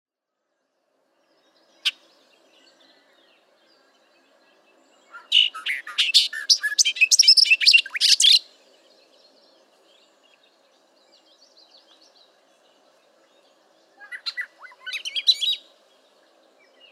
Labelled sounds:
Bobolink (Dolichonyx oryzivorus)
- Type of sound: song
- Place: Plum Island, Newbury, Essex County, Massachusetts, United States
- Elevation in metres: 15
- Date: 2018-06-25 09:30